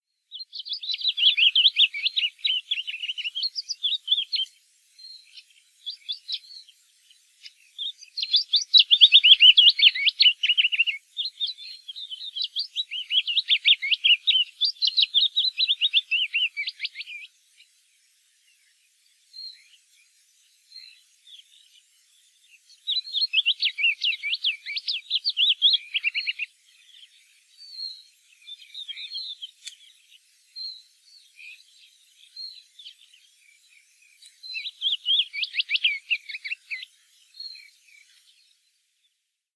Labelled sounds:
Willow Warbler (Phylloscopus trochilus)
- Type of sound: song
- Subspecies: acredula
- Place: Nura valley, Aqmola province, Kazakhstan
- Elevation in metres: 320
- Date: 2013-05-13 06:30